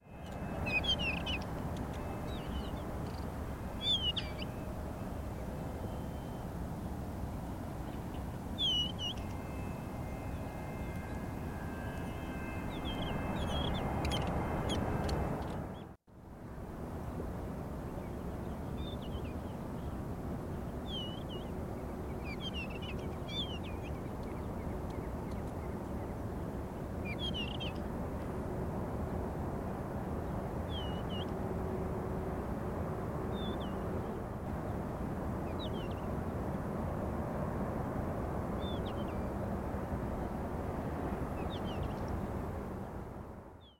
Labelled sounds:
Desert Wheatear (Oenanthe deserti)
- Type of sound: song
- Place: Al Wathba Camel Racetrack, United Arab Emirates
- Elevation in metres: 20
- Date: 2015-11-21 08:30
- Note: Same male as featured singing in XC291830. Bird singing in low scrubby desert on edge. Perching on low bushes to sing. Several other males on winter territory in are nearby (not heard in this track); possibly all recently arrived